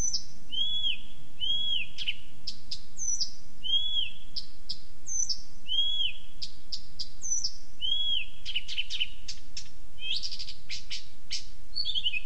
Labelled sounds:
Blyth's Reed Warbler (Acrocephalus dumetorum)
- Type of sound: song